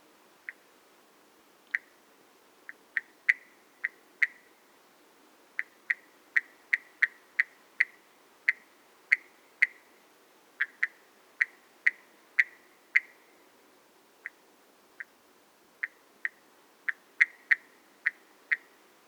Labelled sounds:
European Nightjar (Caprimulgus europaeus)